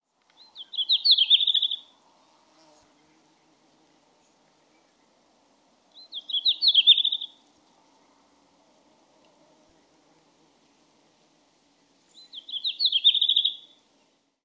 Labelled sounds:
Red-flanked Bluetail (Tarsiger cyanurus)
- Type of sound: song
- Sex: male
- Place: Varmvattnet, Umeå Municipality, Västerbottens län, Sweden
- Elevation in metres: 240
- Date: 2020-06-08 21:00
- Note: Habitat: Scots pine dominated forest with older trees at hill top. Bird singing from top of trees and moving up and down the slope. Stopped singing after a couple of minutes and remained silent till 22.50